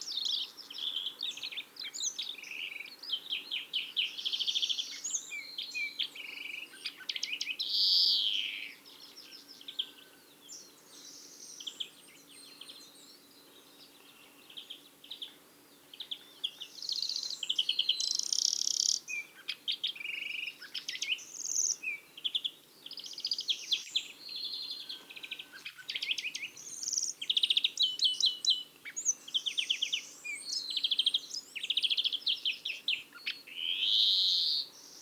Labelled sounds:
European Greenfinch (Chloris chloris)
- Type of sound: song